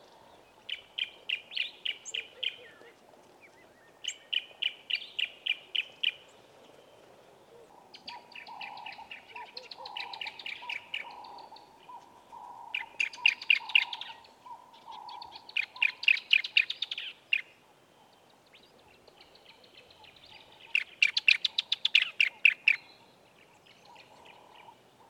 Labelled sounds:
Bar-throated Apalis (Apalis thoracica)
- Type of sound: duet
- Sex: female, male
- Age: adult
- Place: Makana Local Municipality (near Glen Ambrose), Western District, Eastern Cape, South Africa
- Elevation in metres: 400
- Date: 2021-07-04 10:00
- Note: A pair of Bar-throated Apalises were duetting in an Acacial tree while foraging for insects on a warm, calm morning in mid winter